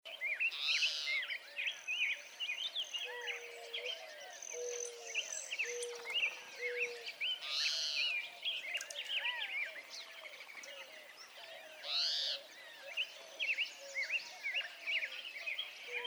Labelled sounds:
Spotted Towhee (Pipilo maculatus)
- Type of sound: call
- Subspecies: montanus
- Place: Portal, Arizona, United States
- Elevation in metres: 1400
- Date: 2011-05-20 06:48